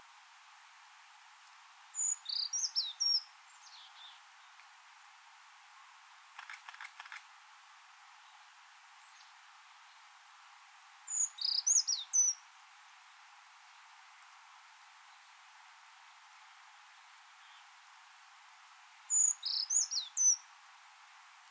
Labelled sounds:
Brown Creeper (Certhia americana)
- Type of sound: song
- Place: Walker Ranch, Boulder County, Colorado, United States
- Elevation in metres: 2200
- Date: 2007-03-28 10:00
- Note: camera shutter noise in background